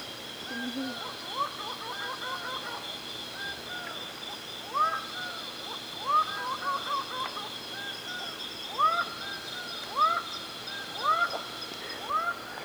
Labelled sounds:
Laughing Falcon (Herpetotheres cachinnans)
- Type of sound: call
- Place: Rio Preto, Itanhaém, São Paulo, Brazil
- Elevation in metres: 10
- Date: 1994-08-27 19:00
- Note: DCB 051-17